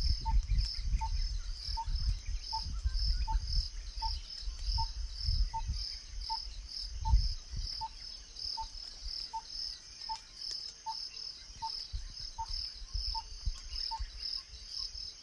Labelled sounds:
Red-rumped Tinkerbird (Pogoniulus atroflavus)
- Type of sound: song